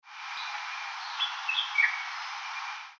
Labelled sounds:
Dark-capped Bulbul (Pycnonotus tricolor)
- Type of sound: song
- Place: Gwassi Hills, Kenya
- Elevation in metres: 2200
- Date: 2015-10-28 14:00